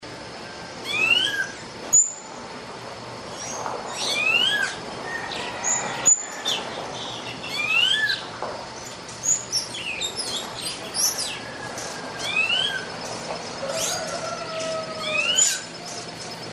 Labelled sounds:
Ecuadorian Thrush (Turdus maculirostris)
- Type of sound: call
- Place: El Triunfo Alto, Chaguarpamba, Loja, Ecuador
- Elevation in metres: 1200
- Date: 2012-07-03 08:00